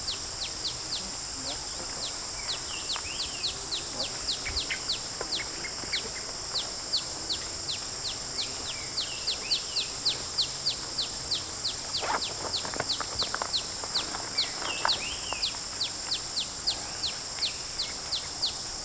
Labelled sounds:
Whiskered Flowerpecker (Dicaeum proprium)
- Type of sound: song
- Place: Mount Apo, Davao City, Davao del Sur, Davao Region, Philippines
- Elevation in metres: 1500
- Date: 2014-03-21 15:10